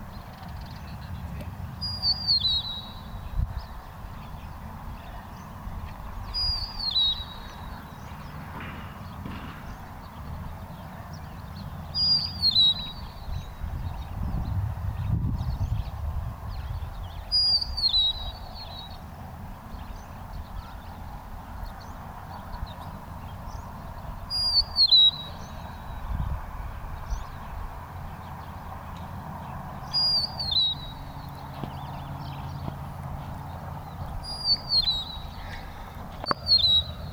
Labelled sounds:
Rufous-naped Lark (Mirafra africana)
- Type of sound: song